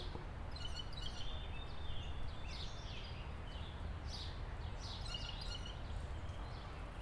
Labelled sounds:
Blue Jay (Cyanocitta cristata)
- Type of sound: call
- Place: Central Park, New York city, USA, United States
- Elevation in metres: 20
- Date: 2015-05-07 10:00
- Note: Recorded in the Ramble. Bird not seen. I would like to identify the metalic sound repeated twice in this recording. Thanks in advance for identifying it